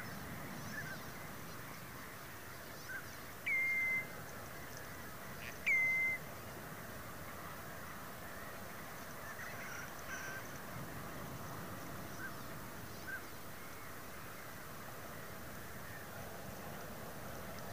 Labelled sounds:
Northern Pintail (Anas acuta)